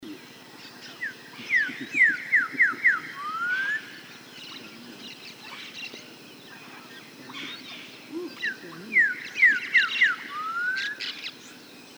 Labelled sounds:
Blue-grey Saltator (Saltator coerulescens)
- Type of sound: song
- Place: Reserva Extrativista Alto Juruá. Pedra Pintada, Brazil
- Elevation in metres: 240
- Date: 1999-09-17 06:55